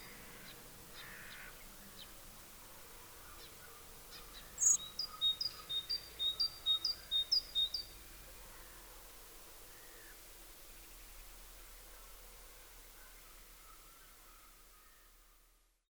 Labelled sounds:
Great Tit (Parus major)
- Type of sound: song